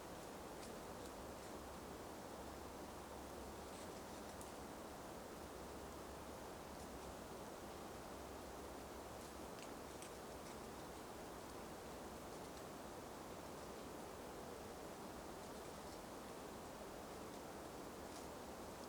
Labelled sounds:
Tawny Owl (Strix aluco)